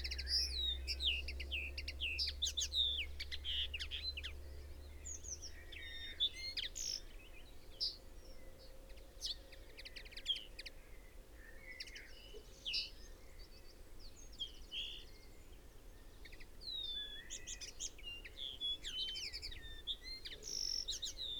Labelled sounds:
Common Linnet (Linaria cannabina)
- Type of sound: song